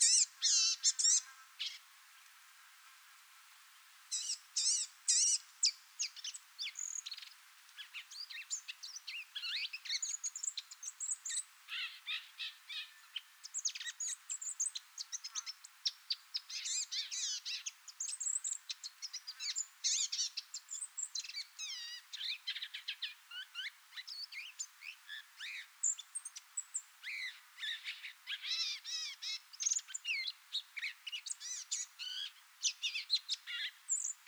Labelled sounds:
Blue-grey Gnatcatcher (Polioptila caerulea)